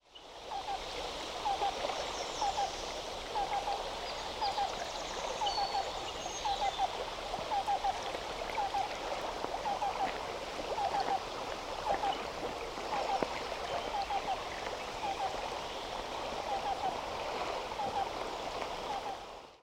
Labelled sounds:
Black-billed Cuckoo (Coccyzus erythropthalmus)
- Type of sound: song
- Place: Huron National Forest, Oscoda County, Michigan, United States
- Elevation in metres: 320
- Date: 2023-05-17 12:30